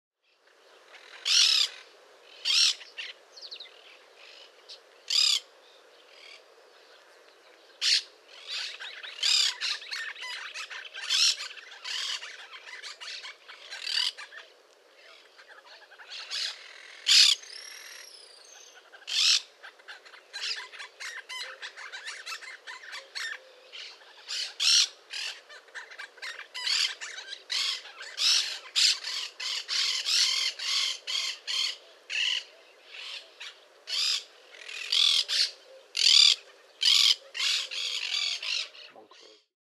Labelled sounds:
Monk Parakeet (Myiopsitta monachus)
- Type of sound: call
- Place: Miramar west side, Córdoba, Argentina
- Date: 2013-10-27 17:00